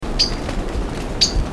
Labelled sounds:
Streaked Tuftedcheek (Pseudocolaptes boissonneautii)
- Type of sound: call
- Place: Estacion Cientifica San Franscisco, Ecuador
- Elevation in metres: 1800
- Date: 2005-04-13 16:00